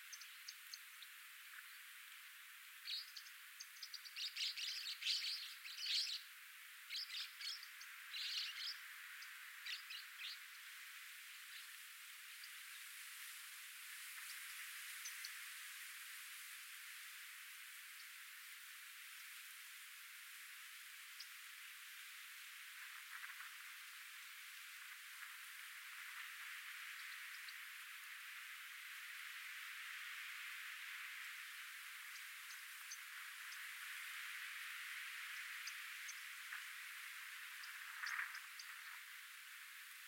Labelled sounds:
Black-cheeked Lovebird (Agapornis nigrigenis)